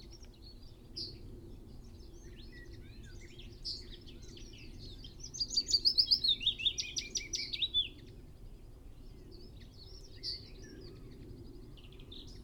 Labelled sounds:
Willow Warbler (Phylloscopus trochilus)
- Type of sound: song